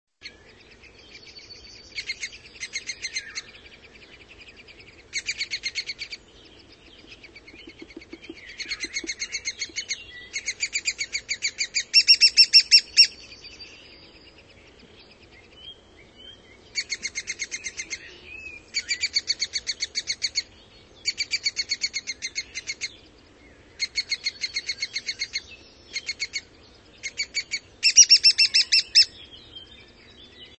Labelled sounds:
Lesser Spotted Woodpecker (Dryobates minor)
- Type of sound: begging call, call
- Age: adult
- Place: Bükkzsérc, Mezőkövesdi, Borsod-Abauj-Zemplen, Hungary
- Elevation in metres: 240
- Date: 2002-05-23 07:00
- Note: This recording was made as nestling lesser spotted woodpeckers begged for food from the adults who returned every 15-20 minutes with food. The juveniles were very near to fledging and were taking turns in appearing at the nest hole in a large dad oak tree (Quercus sp.). The recording was made using a pair of sennheiser me62 mics in a 20 inch parabolic reflecta some 20 metres from the nest. The recorder was an aiwa am-f70 minidisc recorder